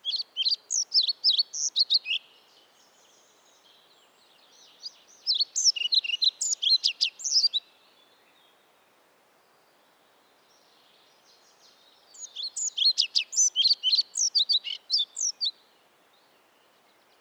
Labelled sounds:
European Pied Flycatcher (Ficedula hypoleuca)
- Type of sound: song